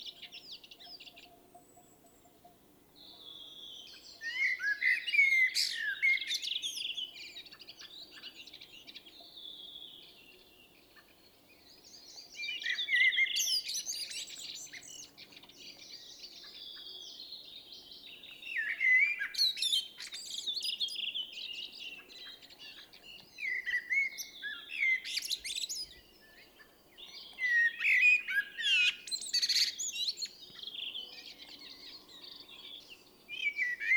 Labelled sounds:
Common Blackbird (Turdus merula)
- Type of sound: song